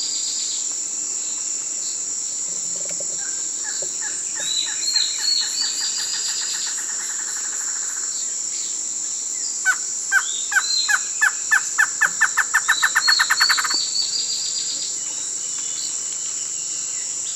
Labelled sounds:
Natterer's Slaty Antshrike (Thamnophilus stictocephalus)
- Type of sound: song